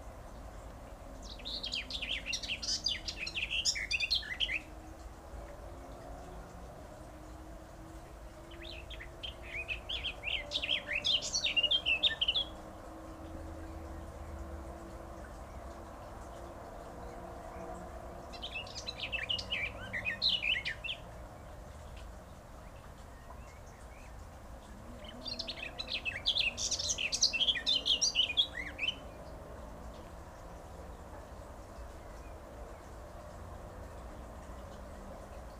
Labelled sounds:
Garden Warbler (Sylvia borin)
- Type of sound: song